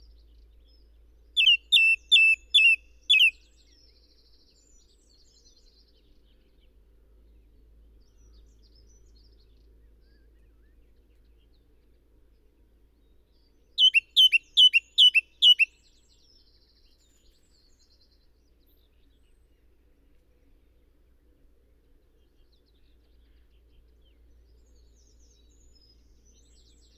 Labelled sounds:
Song Thrush (Turdus philomelos)
- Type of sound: song